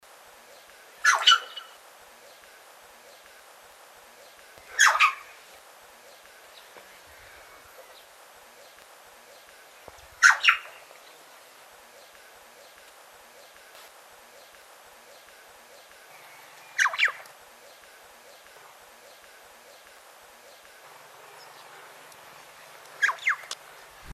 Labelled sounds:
Red-billed Chough (Pyrrhocorax pyrrhocorax)
- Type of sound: call
- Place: QingHai Lake Qinghai province, China
- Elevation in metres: 3260
- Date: 2008-08-04 19:00